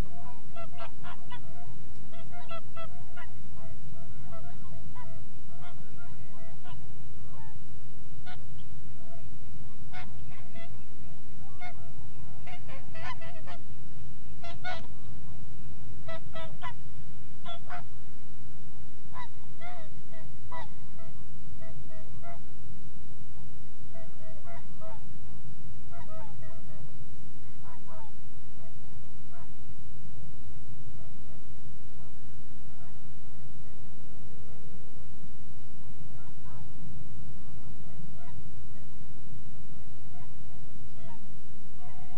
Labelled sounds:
Whooper Swan (Cygnus cygnus)
- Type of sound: flight call